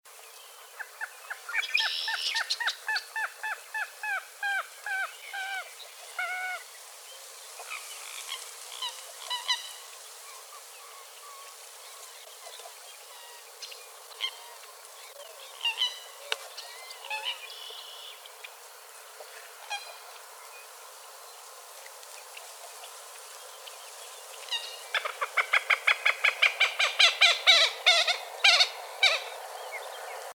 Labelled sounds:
Common Gallinule (Gallinula galeata)
- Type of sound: call
- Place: Lacassine NWR, Cameron Parish, LA, United States
- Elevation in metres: 1
- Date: 2007-04-15 19:25
- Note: Natural calls from a pair that were interacting with several Fulica americana. When chasing one another the Gallinula would swim forward with neck low and forward. Freshwater marsh